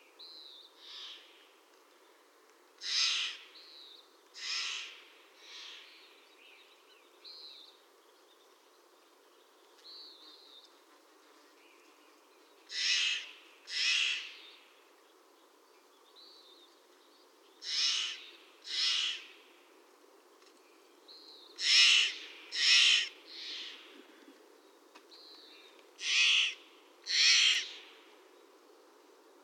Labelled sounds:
Steller's Jay (Cyanocitta stelleri)
- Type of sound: call